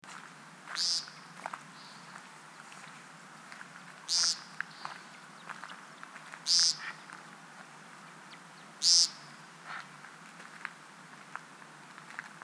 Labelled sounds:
American Woodcock (Scolopax minor)
- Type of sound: Peent
- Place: Elsen's Hill, DuPage County, Illinois, United States
- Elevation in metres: 240
- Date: 2017-03-05 18:21